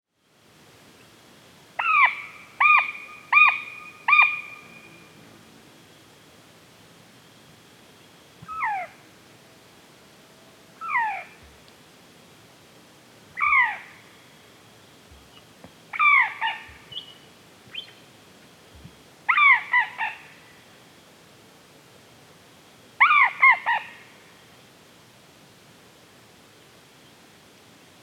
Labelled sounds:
Australian Owlet-nightjar (Aegotheles cristatus)
- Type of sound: song
- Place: Paroo Darling National Park, New South Wales, Australia
- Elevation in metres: 120
- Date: 2019-08-30 23:30